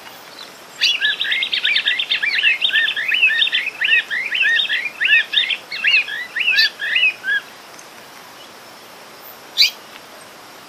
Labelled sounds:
Chapada Flycatcher (Guyramemua affine)
- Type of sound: song
- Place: Alto Paraíso de Goiás, Alto Paraíso de Goiás, Goiás, Brazil
- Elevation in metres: 1200
- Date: 2021-06-22 6:43